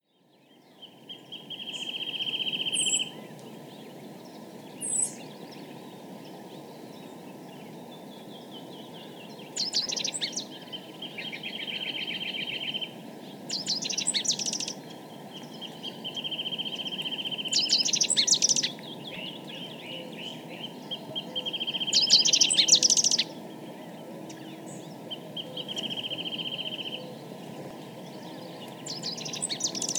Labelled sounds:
Rufous-crowned Sparrow (Aimophila ruficeps)
- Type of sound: call, song
- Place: Santa Barbara, California, Inspiration Point Trail, United States
- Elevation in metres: 300
- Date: 2018-04-23 08:08
- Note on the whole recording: The first sound in this recording is of a Wrentit, but I left it in because it overlaps and blends in nicely with the first call notes of the Rufous-crowned Sparrow